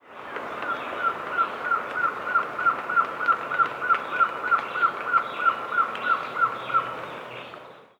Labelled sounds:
Gartered Trogon (Trogon caligatus)
- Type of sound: song
- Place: Santuario Bosque de Niebla, Mexico
- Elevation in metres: 1400
- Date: 2016-04-08 7:20
- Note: Second growth cloud forest. Code: PTO6SA2785Trogoncalligatus0207